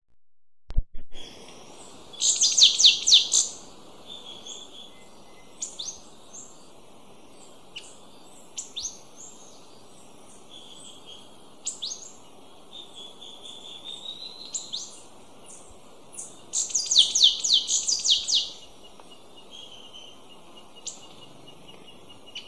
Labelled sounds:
Black-faced Grosbeak (Caryothraustes poliogaster)
- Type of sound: call, song
- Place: Fortuna, Antenna Road, Panama
- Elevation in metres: 1100
- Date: 2011-03-27 14:15
- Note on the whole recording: Natural vocalization, bird seen